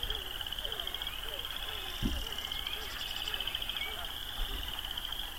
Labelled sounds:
Boreal Chorus Frog (Pseudacris maculata)